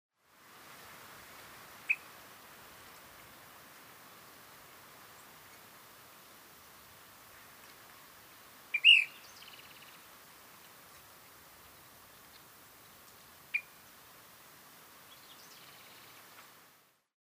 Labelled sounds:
Ash-throated Flycatcher (Myiarchus cinerascens)
- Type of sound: call
- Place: Pine Creek Rd off Sunrise Hwy, Cleveland National Forest. San Diego Co, California, United States
- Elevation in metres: 1600
- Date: 2015-04-19 14:25